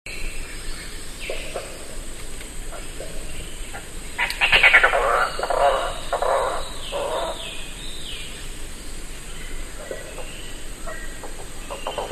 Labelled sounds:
Red-bearded Bee-eater (Nyctyornis amictus)
- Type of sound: call
- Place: Meratus, East Kalimantan, Borneo, Indonesia
- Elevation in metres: 150
- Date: 1997-09-07